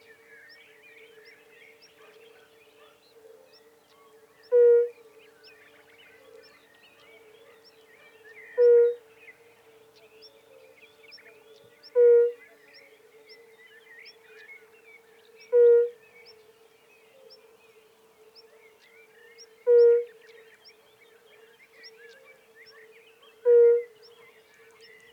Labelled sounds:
Fire-Bellied Toad (Bombina bombina)
- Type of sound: advertisement call